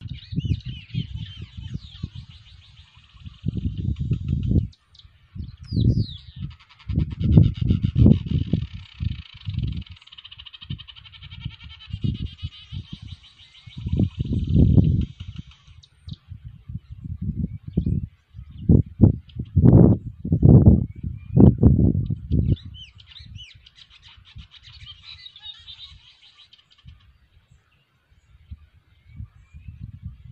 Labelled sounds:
Speke's Weaver (Ploceus spekei)
- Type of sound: song
- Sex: male
- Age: adult
- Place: Oldonyosambu, Arusha, Tanzania
- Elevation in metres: 1800
- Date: 2020-12-17 11:17